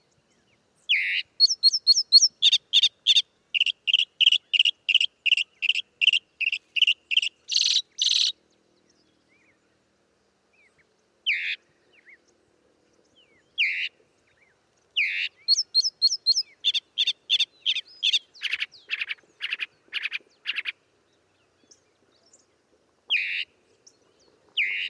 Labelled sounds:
Chalk-browed Mockingbird (Mimus saturninus)
- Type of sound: song
- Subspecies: modulator
- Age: adult
- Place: Mercedes Department, Corrientes, Argentina
- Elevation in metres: 70
- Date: 2022-12-13 09:30